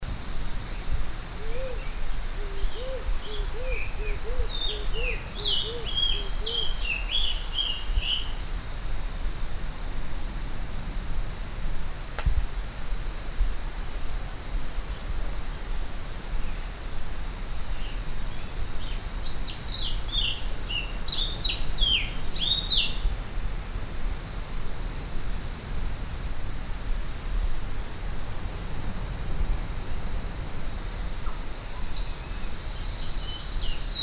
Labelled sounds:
Ranongga White-eye (Zosterops splendidus)
- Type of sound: song
- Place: Ranongga, Western Province, Solomon Islands
- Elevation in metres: 150
- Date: 2006-12-16 13:52
- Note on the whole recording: Tape ref. Edirol 16_1352